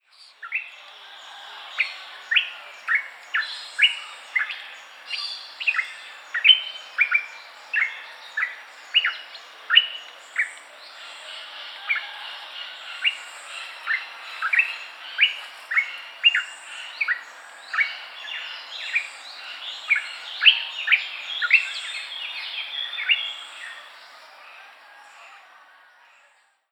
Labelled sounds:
Ashy-fronted Bulbul (Pycnonotus cinereifrons)
- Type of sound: song
- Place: Irawan Eco Park, Puerto Princesa, Palawan, MIMAROPA, Philippines
- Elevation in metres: 70
- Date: 2024-03-19 07:55